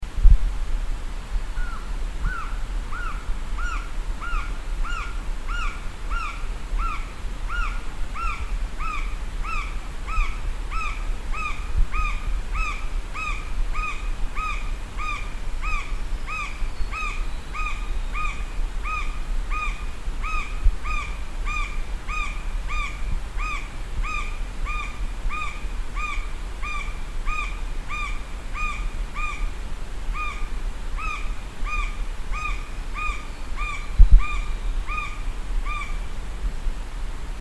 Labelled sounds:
Green-barred Woodpecker (Colaptes melanochloros)
- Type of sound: song
- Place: Monte Alegre, Telêmaco Borba, Paraná, Brazil
- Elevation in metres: 850
- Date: 2011-07-22 06:30